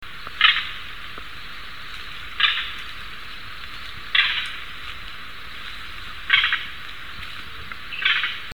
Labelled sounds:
Crested Caracara (Caracara plancus)
- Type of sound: call
- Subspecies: plancus
- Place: Parque Estadual Mata dos Godoy, Londrina, Parana, Brazil
- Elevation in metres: 600
- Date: 2010-04-30 9:30